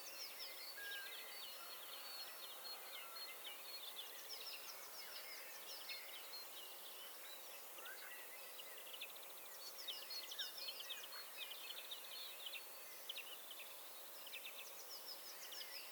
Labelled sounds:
Common Blackbird (Turdus merula)